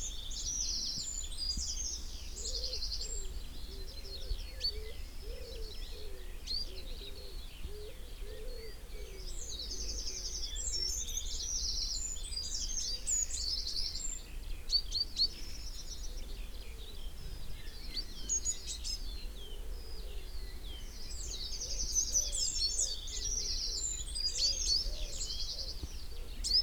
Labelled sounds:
Coal Tit (Periparus ater)
- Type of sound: call